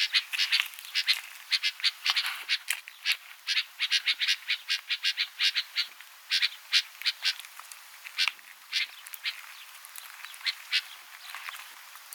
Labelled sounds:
White-eared Bulbul (Pycnonotus leucotis)
- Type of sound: alarm call, call
- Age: adult
- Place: Mujib Bridge (near Al Judayyidah), Areedh Sub-District, Madaba Governorate, Jordan
- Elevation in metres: -400
- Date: 2022-04-20 07:00
- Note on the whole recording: Probably alarm calls from group of about a dozen individuals in dense bushes. Previously seen feral cat is likely to be searching in the bushes